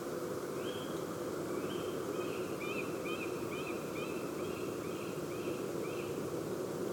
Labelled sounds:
Tawny Owl (Strix aluco)
- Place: Ottignies-Louvain-la-Neuve, Brabant Wallon, Wallonie, Belgium
- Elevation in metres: 120
- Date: 2020-09-07 04:42